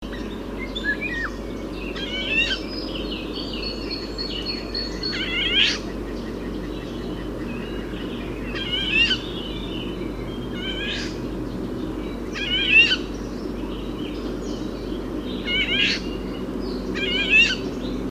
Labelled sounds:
Eurasian Golden Oriole (Oriolus oriolus)
- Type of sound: call
- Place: Cadenazzo TI, Switzerland
- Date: 2007-05-07